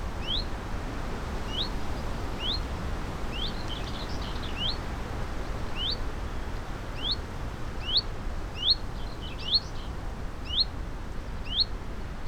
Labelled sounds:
Common Chiffchaff (Phylloscopus collybita)